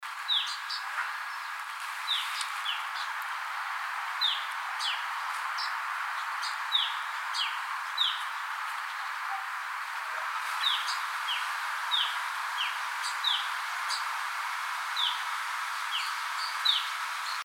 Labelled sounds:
Scarlet-chested Sunbird (Chalcomitra senegalensis)
- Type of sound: call
- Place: Dona Alice - Costa do Sol, Maputo, Mozambique
- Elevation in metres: 0
- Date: 2018-11-09 07:30